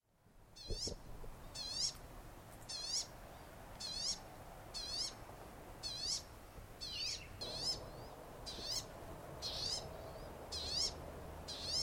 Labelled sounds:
Nile Valley Sunbird (Hedydipna metallica)
- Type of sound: call, song
- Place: Mudayy, Dhofar Governorate, Oman
- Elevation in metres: 550
- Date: 2015-12-04 08:30
- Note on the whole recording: Male in almost full breeding plumage calling near female in thorny tree on edge of disused date plantation on edge of Mudday. Nest seen nearby. Burst of song heard at very end, at 1:59. One part of track cut out to remove short period of traffic noise